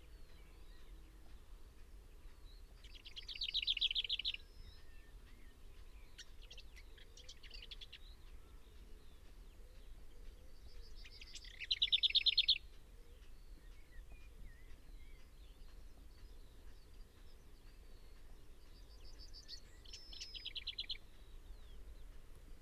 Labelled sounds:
Lesser Whitethroat (Curruca curruca)
- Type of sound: song